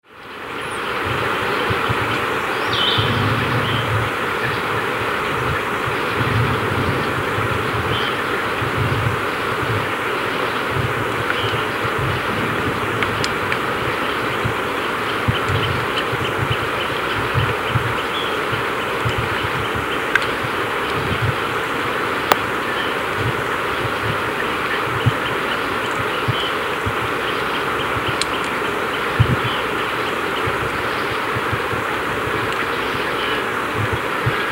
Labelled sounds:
Dusky Piha (Lipaugus fuscocinereus)
- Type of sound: song
- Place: Morona-Santiago: mid Gualaceo-Limón road, Ecuador
- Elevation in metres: 2200
- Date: 1997-01-29 15:07